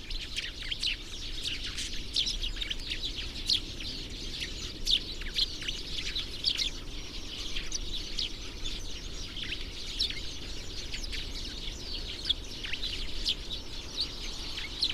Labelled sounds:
Eurasian Tree Sparrow (Passer montanus)
- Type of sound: call